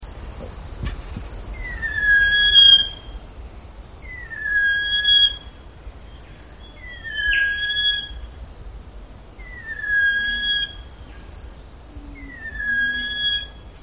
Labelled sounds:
Southern Shrikebill (Clytorhynchus pachycephaloides)
- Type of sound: song
- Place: Parc Provincial de La Riviere bleue, New Caledonia, France
- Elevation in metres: 550
- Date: 1998-12-12 09:00